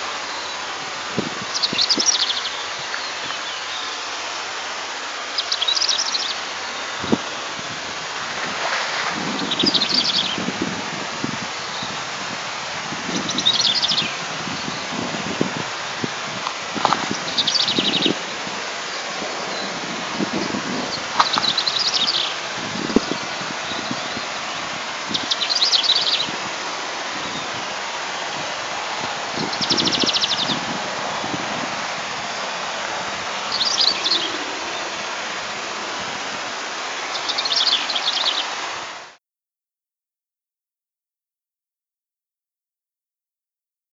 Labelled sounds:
Greater Short-toed Lark (Calandrella brachydactyla)